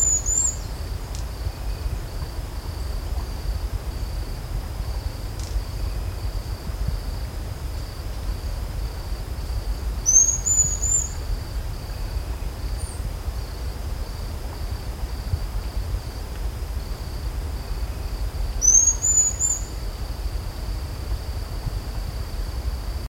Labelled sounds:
Bronze-olive Pygmy Tyrant (Pseudotriccus pelzelni)
- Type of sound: song